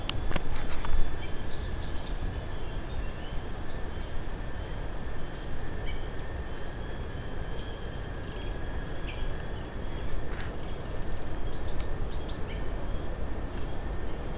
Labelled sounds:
Maroon-naped Sunbird (Aethopyga guimarasensis)
- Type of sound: call
- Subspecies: guimarasensis
- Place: Sibaliw Research Station area, Panay, Western Visayas, Philippines
- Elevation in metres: 800
- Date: 2017-03-17 16:30
- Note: Bird seen in vicinity of call